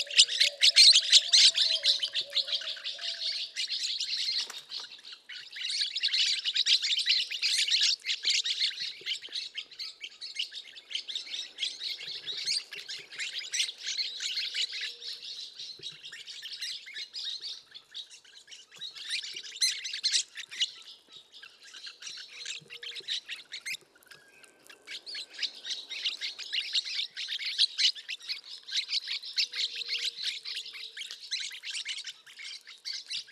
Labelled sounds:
Mexican Parrotlet (Forpus cyanopygius)
- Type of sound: call